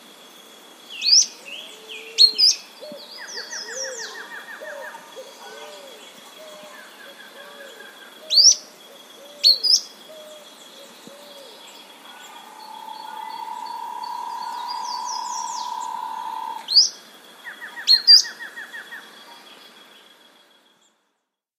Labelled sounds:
Grey-bellied Spinetail (Synallaxis cinerascens)
- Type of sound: song
- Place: Parque Estadual Intervales, SP, Brazil
- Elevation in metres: 800
- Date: 2016-09-11 06:30